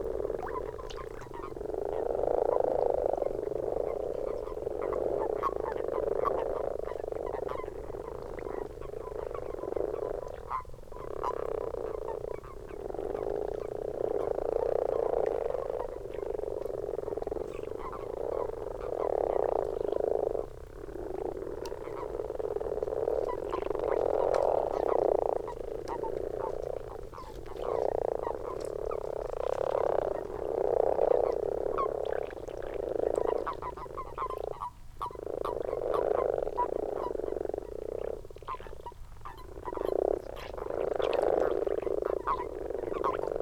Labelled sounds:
Common Frog (Rana temporaria)
- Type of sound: advertisement call